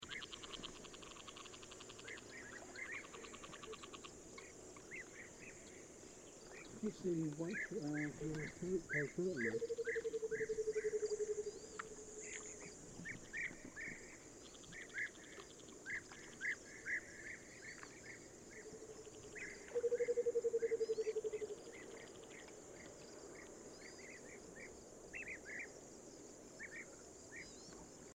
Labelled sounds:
European Bee-eater (Merops apiaster)
- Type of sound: flight call
- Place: Marabah, Ragal Almaa, Aseer Province, Saudi Arabia
- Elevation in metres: 340
- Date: 2022-08-20 19:00